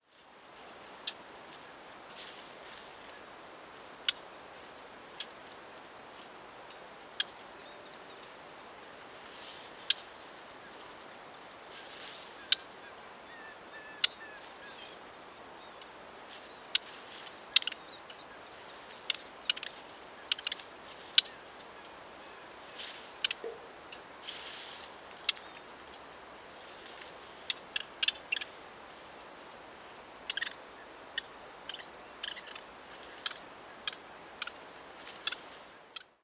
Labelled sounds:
Sedge Warbler (Acrocephalus schoenobaenus)
- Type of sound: call
- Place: Aardlapalu, Kastre Rural Municipality, Tartu maakond, Estonia
- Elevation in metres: 30
- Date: 2022-08-08 06:30
- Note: Tak-calls and rattling. hpf